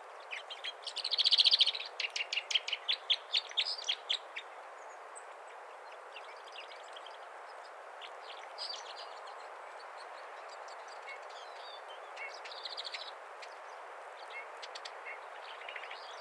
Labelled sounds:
Two-barred Crossbill (Loxia leucoptera)
- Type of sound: song